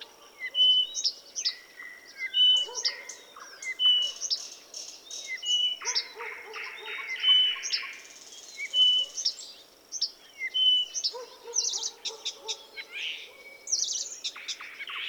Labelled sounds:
Blyth's Reed Warbler (Acrocephalus dumetorum)